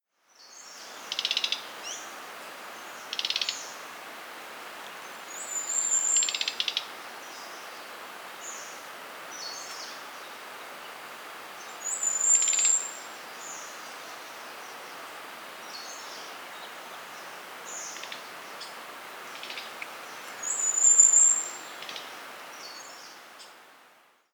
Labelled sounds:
Mugimaki Flycatcher (Ficedula mugimaki)
- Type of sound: call
- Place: Mount Kinabalu power station, Sabah, Borneo, Malaysia
- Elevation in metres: 1900
- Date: 2017-12-29 07:45